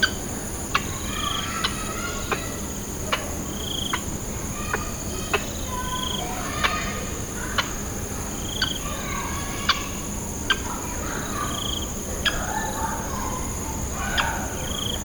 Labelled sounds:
White-breasted Waterhen (Amaurornis phoenicurus)
- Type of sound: call